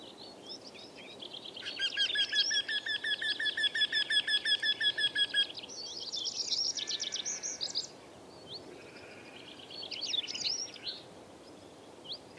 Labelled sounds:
Eurasian Wryneck (Jynx torquilla)
- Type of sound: song
- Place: Kalmthout, Antwerpen, Vlaanderen, Belgium
- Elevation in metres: 20
- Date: 2020-04-23 00:00